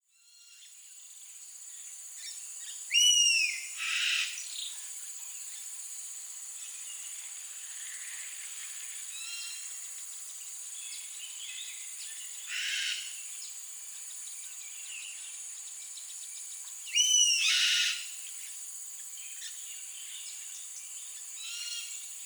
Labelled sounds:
Crested Honey Buzzard (Pernis ptilorhynchus)
- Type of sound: call
- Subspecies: torquatus
- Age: adult
- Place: Rail Corridor, Bukit Timah, Singapore
- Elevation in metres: 20
- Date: 2022-05-26 09:30